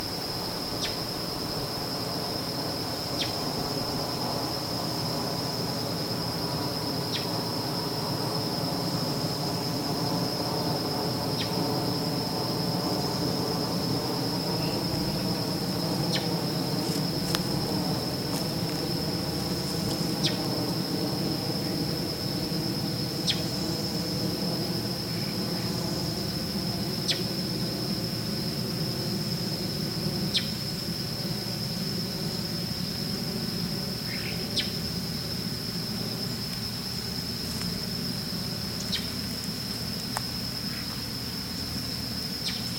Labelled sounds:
Brown Thrasher (Toxostoma rufum)
- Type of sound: call
- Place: Sandy Hook, Monmouth Co., NJ, United States
- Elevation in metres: 0
- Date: 2020-09-25 08:00
- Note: Maritime Forest, three birds